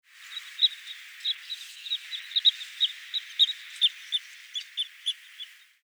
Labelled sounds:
Parrot Crossbill (Loxia pytyopsittacus)
- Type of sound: call, flight call, trekroep
- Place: Groesbeek, Groesbeek, Gelderland, Netherlands
- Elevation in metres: 40
- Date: 2013-12-22 13:30